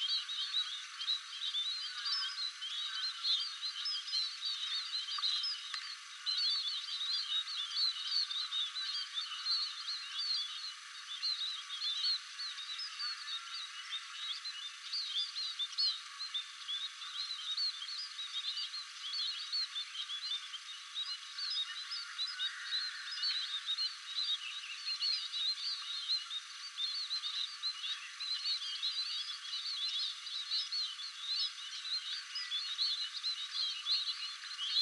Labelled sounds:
White-headed Munia (Lonchura maja)